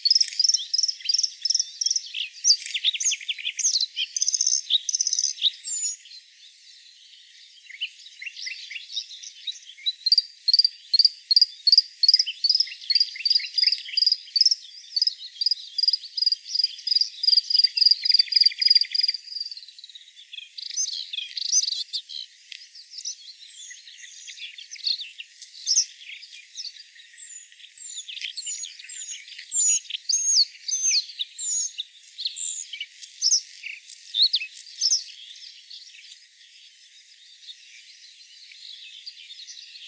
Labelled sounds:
Bluethroat (Luscinia svecica)
- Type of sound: song